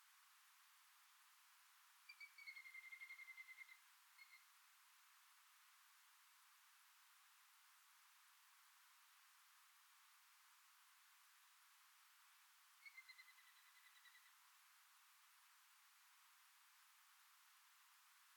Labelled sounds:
Little Grebe (Tachybaptus ruficollis)
- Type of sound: nocturnal flight call, song
- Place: Great Britain (near Nafferton), East Riding of Yorkshire, England, United Kingdom
- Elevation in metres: 10
- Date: 2021-04-23 21:44